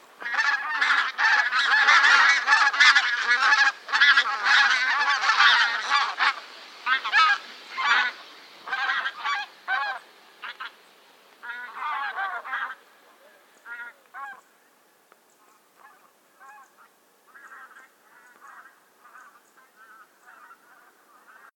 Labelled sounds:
Greater White-fronted Goose (Anser albifrons)
- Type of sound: flight call
- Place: Gmina Przemków (near Przemków), polkowicki, Województwo dolnośląskie, Poland
- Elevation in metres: 130
- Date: 2019-12-22 16:40
- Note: fish pond, flock